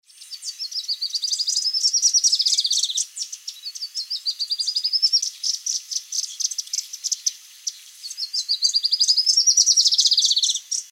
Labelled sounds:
Pale-legged Warbler (Myiothlypis signata)
- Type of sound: song
- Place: PN Calilegua, El Monolito, Jujuy, Argentina
- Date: 2005-07-31